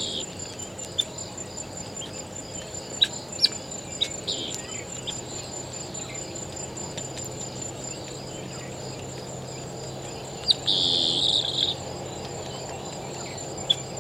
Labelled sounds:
Cut-throat Finch (Amadina fasciata)
- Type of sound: call